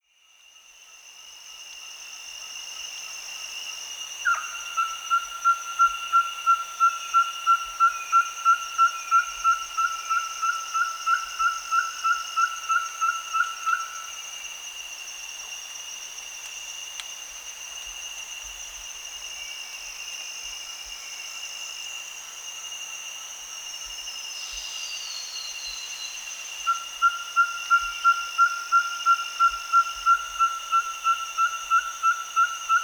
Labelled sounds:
Ferruginous Pygmy Owl (Glaucidium brasilianum)
- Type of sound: song
- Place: Reserva Guaraní, Misiones, Argentina
- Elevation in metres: 460
- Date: 2018-07-19 19:00